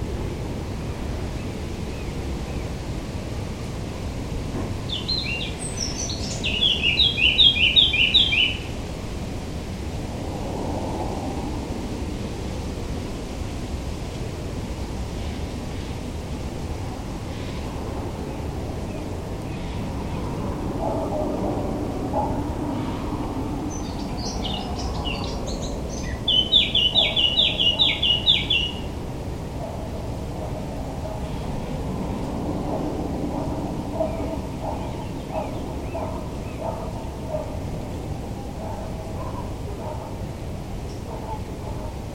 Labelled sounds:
Eurasian Blackcap (Sylvia atricapilla)
- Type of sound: song